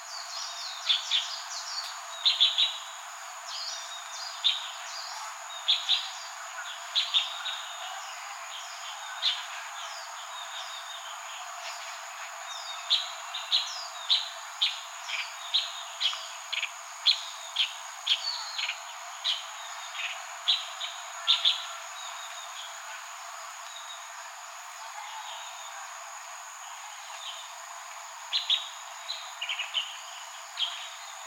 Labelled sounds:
Red-whiskered Bulbul (Pycnonotus jocosus)
- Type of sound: call